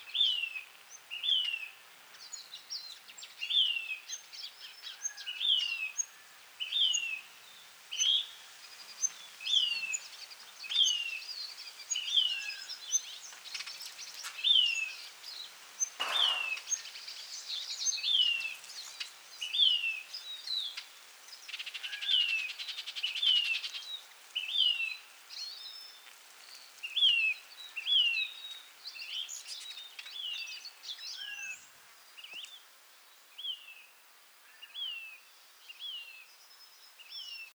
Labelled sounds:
Say's Phoebe (Sayornis saya)
- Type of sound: song